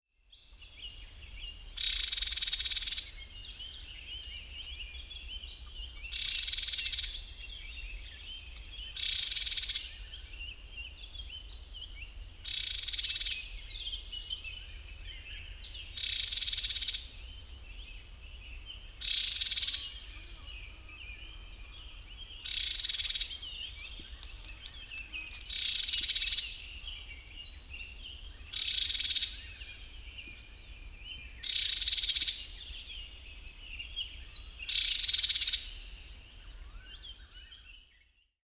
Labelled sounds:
White-browed Scrub Robin (Cercotrichas leucophrys)
- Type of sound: call
- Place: Makhado Local Municipality (near Louis Trichardt), Vhembe District Municipality, Limpopo, South Africa
- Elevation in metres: 1100
- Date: 2023-09-03 06:00